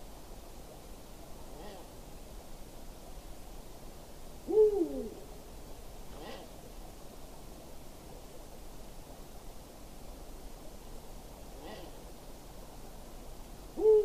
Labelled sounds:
Eurasian Eagle-Owl (Bubo bubo)